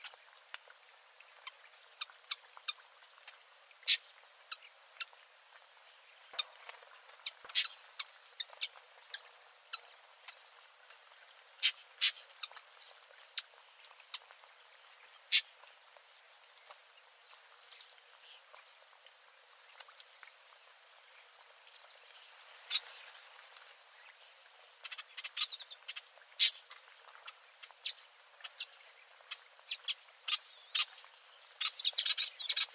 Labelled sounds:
Black-headed Weaver (Ploceus melanocephalus)